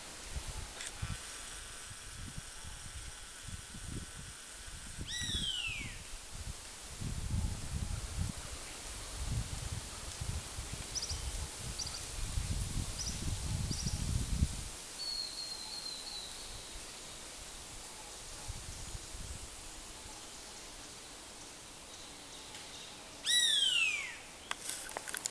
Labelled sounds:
Crane Hawk (Geranospiza caerulescens)
- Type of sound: call